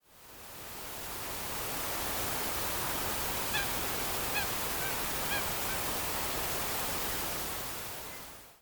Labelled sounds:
Eurasian Coot (Fulica atra)
- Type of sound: nocturnal flight call
- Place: Niton, Isle of Wight, England, United Kingdom
- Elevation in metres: 90
- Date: 2021-03-23 23:58
- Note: No modifying. NFCs